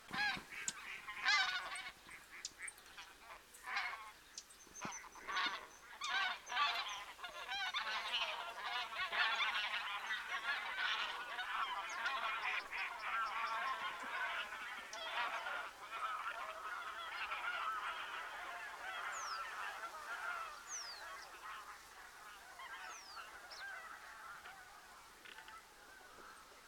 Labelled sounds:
Taiga Bean Goose (Anser fabalis)
- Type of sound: call, flight call
- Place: Dongtan Nature Reserve, Chongming Island, Shanghai, China
- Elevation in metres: 0
- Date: 2023-11-27 07:01